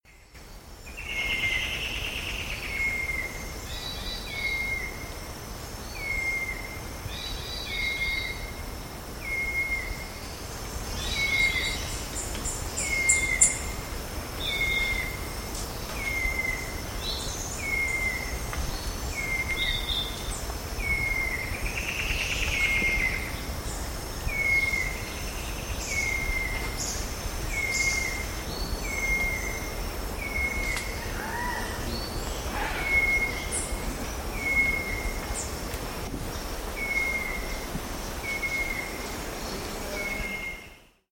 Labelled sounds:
Slaty-capped Shrike-Vireo (Vireolanius leucotis)
- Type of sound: song
- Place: La Escalera, Bolívar, Venezuela
- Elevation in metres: 1400
- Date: 2010-02-12 00:00